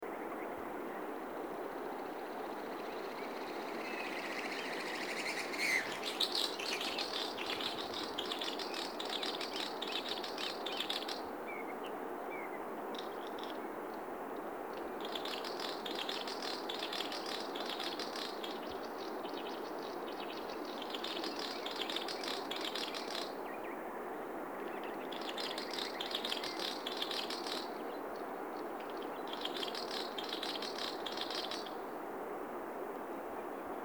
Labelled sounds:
Swinhoe's Snipe (Gallinago megala)
- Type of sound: call
- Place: Bjelaja Uba, Kazakhstan
- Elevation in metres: 738
- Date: 2011-05-19 20:48
- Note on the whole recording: display of 5+ individuals